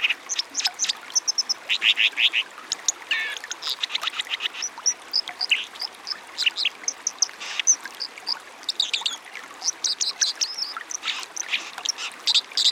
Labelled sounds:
White-throated Dipper (Cinclus cinclus)
- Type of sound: song